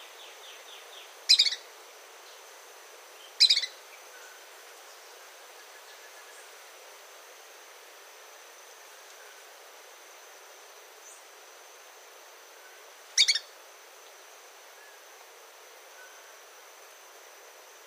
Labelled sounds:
Fork-tailed Tody-Tyrant (Hemitriccus furcatus)
- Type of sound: call
- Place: Angra dos Reis, Angra dos Reis, Rio de Janeiro, Brazil
- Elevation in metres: 20
- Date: 2015-12-11 10:45